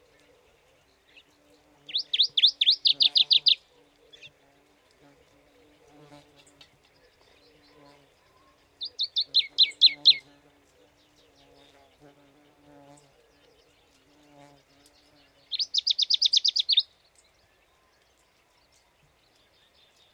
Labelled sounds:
Dusky Warbler (Phylloscopus fuscatus)
- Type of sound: song